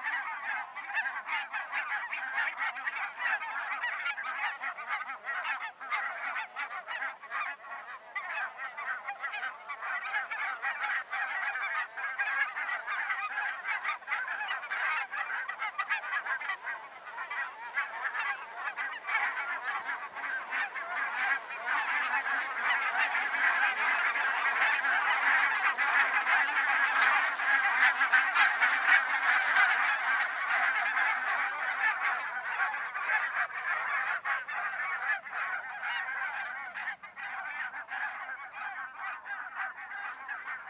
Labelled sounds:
Barnacle Goose (Branta leucopsis)
- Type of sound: flight call